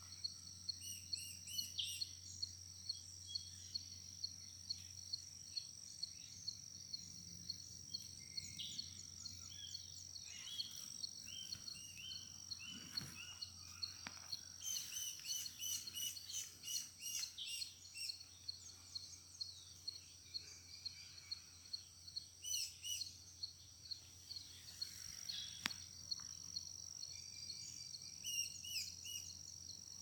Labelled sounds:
Dusky Myzomela (Myzomela obscura)
- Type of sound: begging call
- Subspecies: harterti
- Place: Black Mountain Road, Kuranda, Australia
- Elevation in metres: 340
- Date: 2019-12-30 06:19
- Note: fully-fledged immature calling for food from accompanying adult